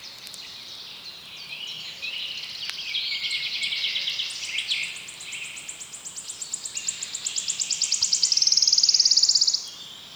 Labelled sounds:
Wood Warbler (Phylloscopus sibilatrix)
- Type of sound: song